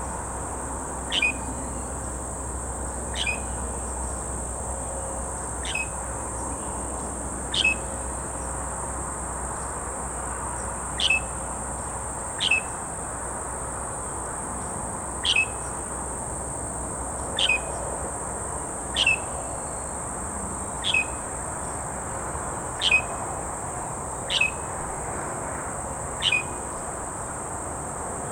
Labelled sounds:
Loggerhead Shrike (Lanius ludovicianus)
- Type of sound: song